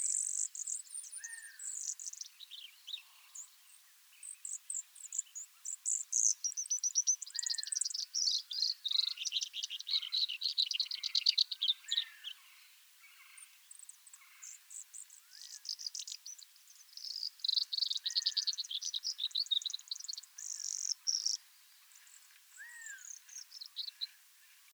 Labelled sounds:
Brewer's Sparrow (Spizella breweri)
- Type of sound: song